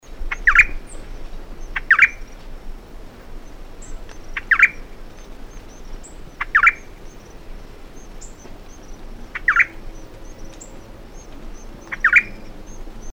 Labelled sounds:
Long-billed Wren (Cantorchilus longirostris)
- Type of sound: song
- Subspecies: longirostris
- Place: 6km north of Perequê, RJ, Brazil
- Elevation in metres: 20
- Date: 1999-03-01 10:10
- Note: secondary humid forest edge